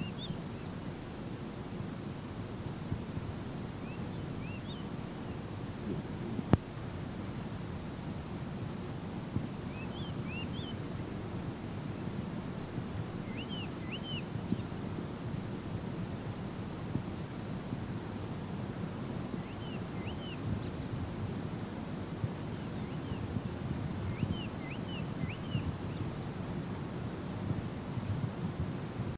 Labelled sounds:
Chiguanco Thrush (Turdus chiguanco)